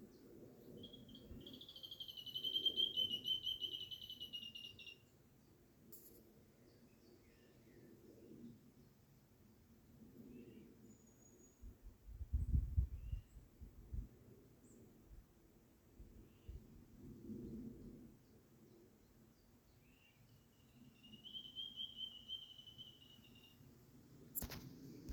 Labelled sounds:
Eurasian Blackcap (Sylvia atricapilla)
- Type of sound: song